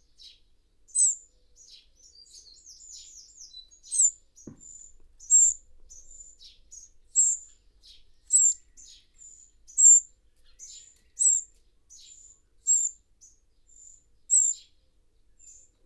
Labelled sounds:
Eurasian Wren (Troglodytes troglodytes)
- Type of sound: call